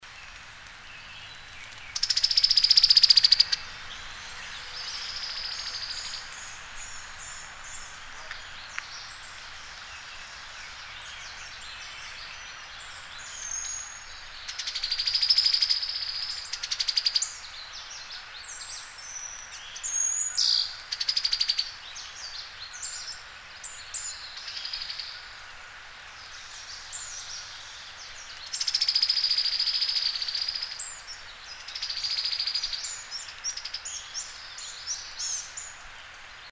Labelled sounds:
Brown-headed Cowbird (Molothrus ater)
- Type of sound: call
- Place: Lower Moreland (near Bryn Athyn), Montgomery County, Pennsylvania, United States
- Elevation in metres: 50
- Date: 2014-05-15 06:30